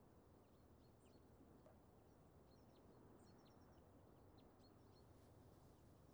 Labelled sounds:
Red Crossbill (Loxia curvirostra)
- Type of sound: flight call
- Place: Carolles, Manche, Normandie, France
- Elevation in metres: 40
- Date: 2020-11-04 09:00
- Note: type N1, en migration active